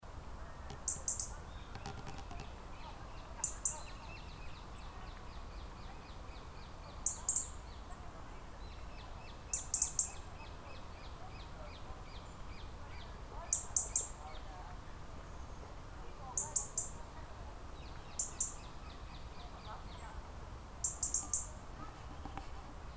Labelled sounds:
European Robin (Erithacus rubecula)
- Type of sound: call
- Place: Bosjes van Poot, Den Haag, Zuid-Holland, Netherlands
- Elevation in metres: 10
- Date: 2008-11-02 12:00